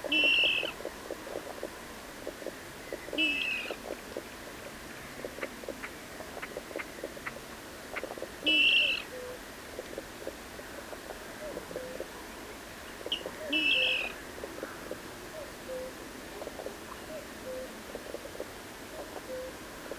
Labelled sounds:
Water Rail (Rallus aquaticus)
- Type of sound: song